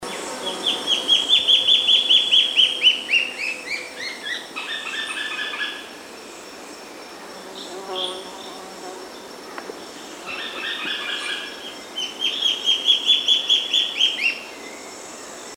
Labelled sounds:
Lesser Woodcreeper (Xiphorhynchus fuscus)
- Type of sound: song
- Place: Reserva Biológica Augusto Ruschi, Santa Teresa, Espirito Santo, Brazil
- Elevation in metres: 800
- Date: 1999-09-05 06:10